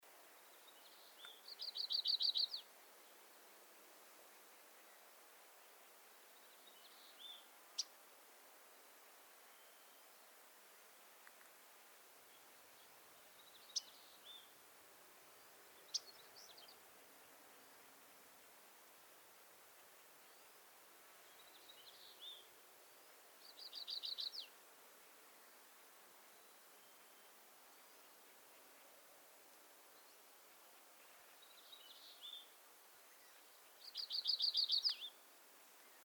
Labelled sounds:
Audubon's Warbler (Setophaga auduboni)
- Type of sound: call, song
- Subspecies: auduboni
- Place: Observatorio area, Sierra San Pedro Martir, Baja California, Mexico
- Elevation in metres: 2500
- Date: 2001-06-15